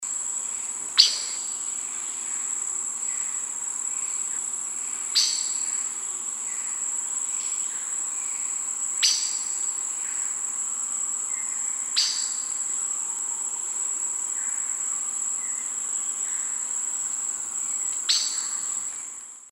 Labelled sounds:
Plain-brown Woodcreeper (Dendrocincla fuliginosa)
- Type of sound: call
- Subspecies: rufoolivacea
- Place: Floresta Nacional do Tapajós, km67, Brazil
- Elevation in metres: 170
- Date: 2000-11-26 08:07